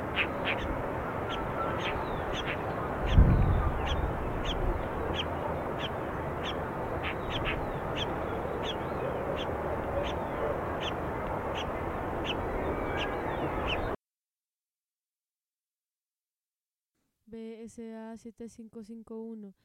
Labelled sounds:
Apolinar's Wren (Cistothorus apolinari)